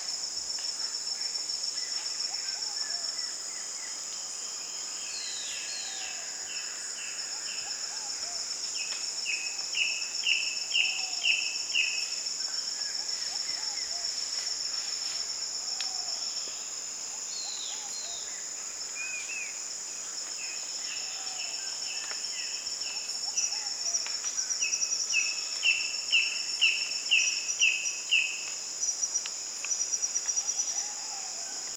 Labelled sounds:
Bamboo Antshrike (Cymbilaimus sanctaemariae)
- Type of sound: song